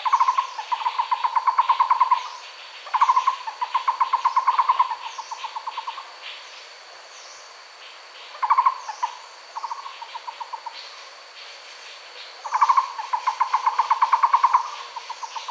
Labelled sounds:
Chinese Barbet (Psilopogon faber)